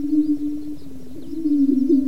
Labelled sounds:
Greater Prairie Chicken (Tympanuchus cupido)
- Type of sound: call, drumming, song
- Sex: male
- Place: Bledsoe Ranch (PRIVATE), Wray, Yuma County, Colorado, United States
- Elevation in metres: 1100
- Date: 2016-04-15 05:26
- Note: A lek of birds that were displaying including feet drumming. It was 44 minutes prior to sunrise